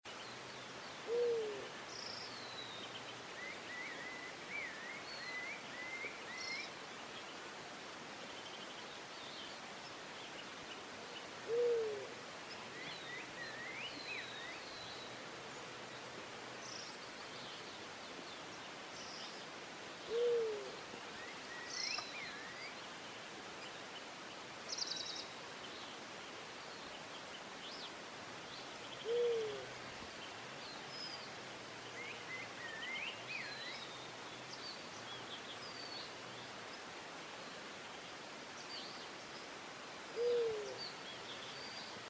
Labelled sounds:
Ochre-bellied Dove (Leptotila ochraceiventris)
- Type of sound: song
- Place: Carretera Limón - La Victoria, Macará, Loja, Ecuador
- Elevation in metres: 1200
- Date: 2011-11-17 10:00